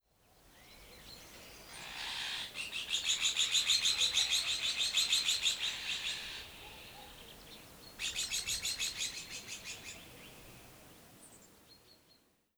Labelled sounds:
Iberian Magpie (Cyanopica cooki)
- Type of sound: alarm call, call
- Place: Campo Arañuelo (near La Herguijuela), Cáceres, Extremadura, Spain
- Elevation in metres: 240
- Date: 2023-02-26 08:30